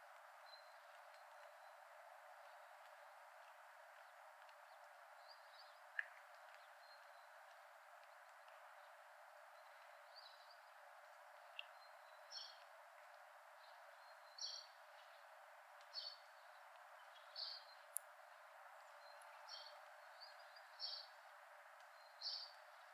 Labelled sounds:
Eurasian Tree Sparrow (Passer montanus)